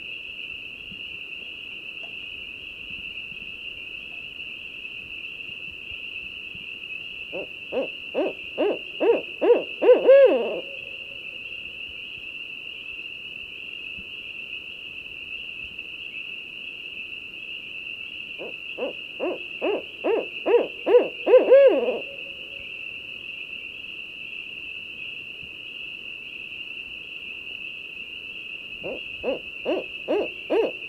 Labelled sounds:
Barred Owl (Strix varia)
- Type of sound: call